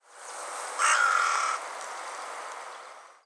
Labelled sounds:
Carrion Crow (Corvus corone)
- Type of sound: call
- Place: Villefranche Est (near Villefranche), Valle d'Aosta, Valle d'Aosta, Italy
- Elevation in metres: 550
- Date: 2021-03-03 10:22
- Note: hybrid Corvus corone x Corvus cornix